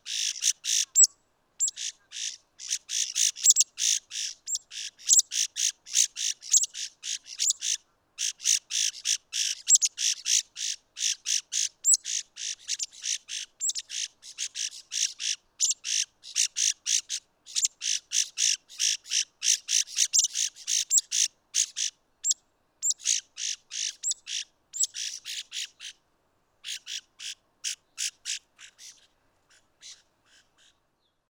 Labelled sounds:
Streaked Laughingthrush (Trochalopteron lineatum)
- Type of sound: call
- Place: George Everest, Uttarakhand, India
- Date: 2019-04-17 10:23